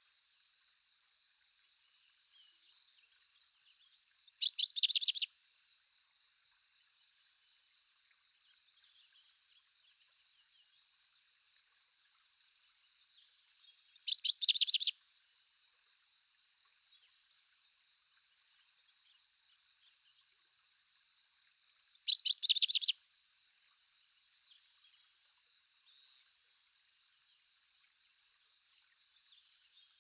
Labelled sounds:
Oaxaca Sparrow (Aimophila notosticta)
- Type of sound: song